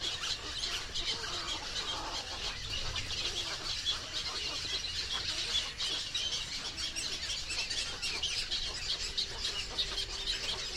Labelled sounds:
Western Cattle Egret (Bubulcus ibis)